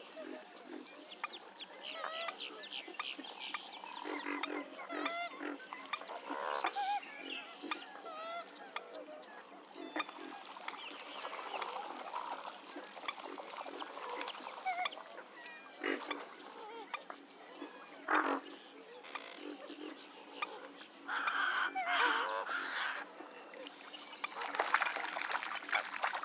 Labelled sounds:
Purple Gallinule (Porphyrio martinica)